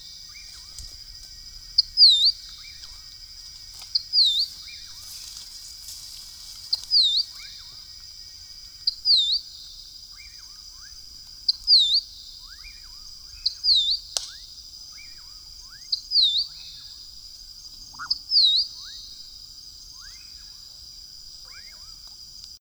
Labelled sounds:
Spot-tailed Nightjar (Hydropsalis maculicaudus)
- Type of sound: song